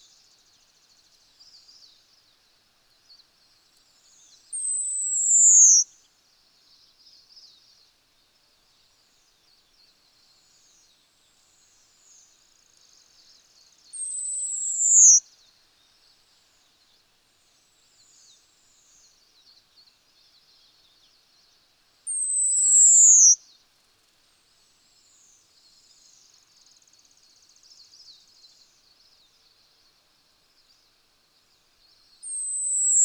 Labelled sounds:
Hume's Leaf Warbler (Phylloscopus humei)
- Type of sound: song